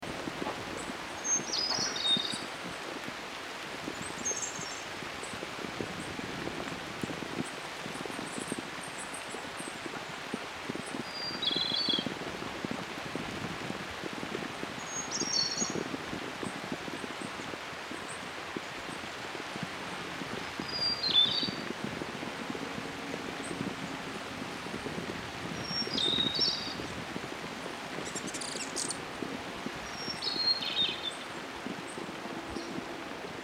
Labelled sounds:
Black-billed Nightingale-Thrush (Catharus gracilirostris)
- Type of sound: song
- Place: Copey District, Dota, San José, Costa Rica
- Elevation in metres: 2600
- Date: 2019-07-24 06:30